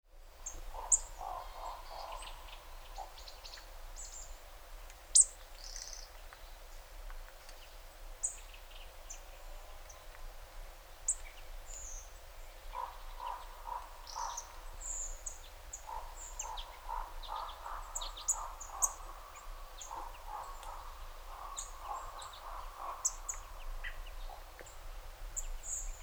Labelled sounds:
Marsh Tit (Poecile palustris)
- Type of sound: call
- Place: Gmina Dzierzgowo, Mława County, Masovian Voivodeship, Poland
- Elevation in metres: 150
- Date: 2018-10-27 06:30